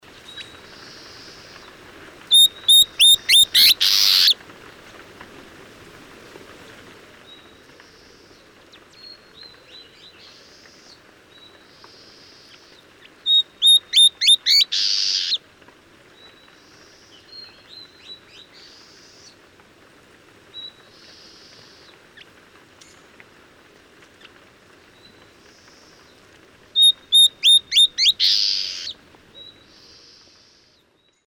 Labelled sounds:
Ochre-rumped Antbird (Drymophila ochropyga)
- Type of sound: female song
- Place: Parque do Zizo, Sao Paulo state, Brazil
- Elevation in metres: 650
- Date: 2006-05-06 07:25
- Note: Low scrub beside humid forest